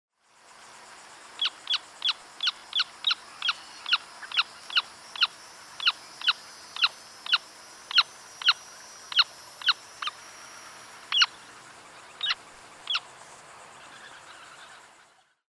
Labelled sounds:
Semipalmated Plover (Charadrius semipalmatus)
- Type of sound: call
- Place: Biolab Road, Canaveral National Seashore, Brevard County, Florida, United States
- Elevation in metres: 0
- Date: 2014-06-09 10:48
- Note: from large mix-species flock, not seen calling I think it was Lesser Yellowlegs briefly at the very end of the recording on lagoon shore